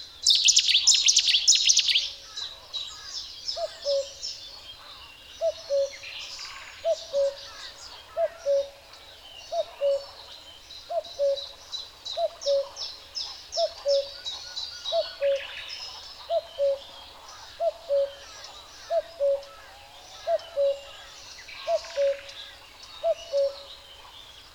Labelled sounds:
Common Cuckoo (Cuculus canorus)
- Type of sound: song